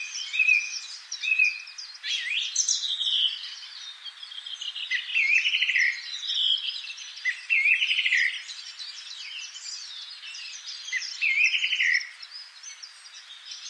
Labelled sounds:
Song Thrush (Turdus philomelos)
- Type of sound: song